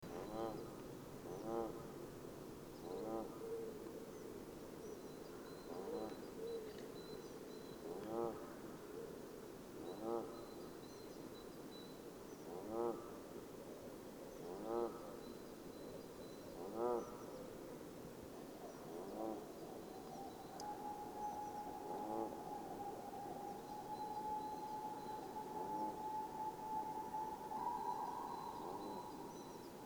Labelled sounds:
Canada Goose (Branta canadensis)
- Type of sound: alarm call, call
- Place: Nyskogen, Götarshemmet, Tibro Vg, Sweden
- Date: 2011-03-26 05:21
- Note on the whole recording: Distress call who switch to alarm call